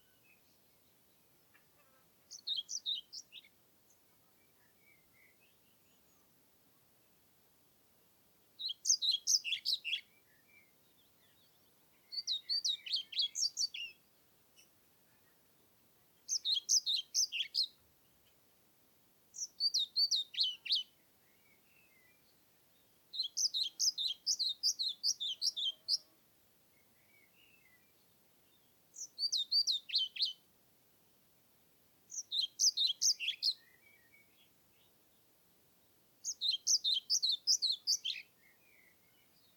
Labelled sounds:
European Pied Flycatcher (Ficedula hypoleuca)
- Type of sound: song